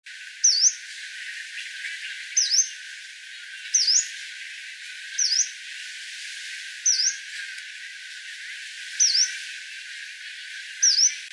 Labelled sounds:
Yellow-browed Warbler (Phylloscopus inornatus)
- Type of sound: call
- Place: Tambon Pluang, Amphoe Khao Khitchakut, Chang Wat Chanthaburi, Thailand
- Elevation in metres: 1000
- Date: 2018-02-18 11:00